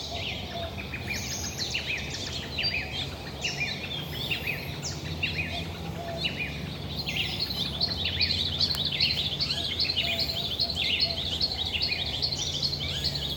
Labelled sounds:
White-gaped Honeyeater (Stomiopera unicolor)
- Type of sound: song
- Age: adult
- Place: Charles Darwin University, Darwin Municipality, Northern Territory, Australia
- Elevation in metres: 10
- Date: 2021-06-15 06:55